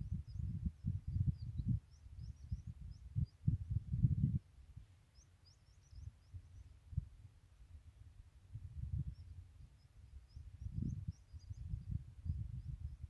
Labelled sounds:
Horned Lark (Eremophila alpestris)